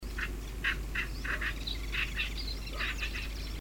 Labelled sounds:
Clamorous Reed Warbler (Acrocephalus stentoreus)
- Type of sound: call
- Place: saldi pond, India
- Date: 2012-01-03